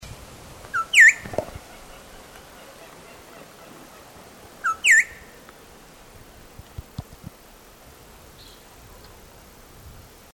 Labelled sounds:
Venezuelan Troupial (Icterus icterus)
- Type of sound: call
- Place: Laguna Cartagena, Puerto Rico
- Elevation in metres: 50
- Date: 2010-04-05 15:15
- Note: Response to playback from one of a pair from leguminous woodland and grass